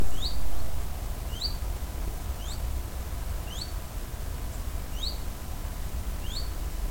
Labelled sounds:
Common Chiffchaff (Phylloscopus collybita)
- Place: Fort 2 (near Wommelgem), Antwerpen, Vlaanderen, Belgium
- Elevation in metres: 10
- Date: 2020-07-24 17:30